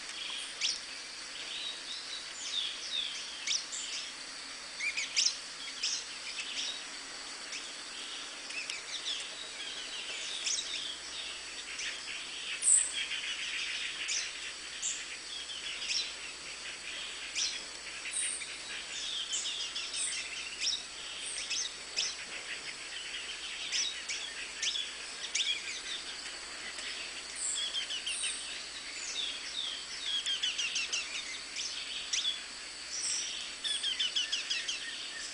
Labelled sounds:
Unicolored Antwren (Myrmotherula unicolor)
- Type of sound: call
- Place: Vidal Ramos, Santa Catarina, Brazil
- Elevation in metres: 500
- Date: 2011-12-28 07:33